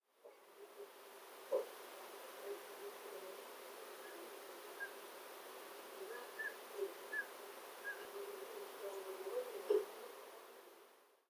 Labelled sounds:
Common Scoter (Melanitta nigra)
- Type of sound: nocturnal flight call
- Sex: male
- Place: Gurranabraher, Cork City, County Cork, Ireland
- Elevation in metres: 70
- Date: 2020-08-23 22:36
- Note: Calls from one or two male Common Scoter flying over the garden at 10.36pm. Amplification, noise reduction and high pass filter below 500Hz all applied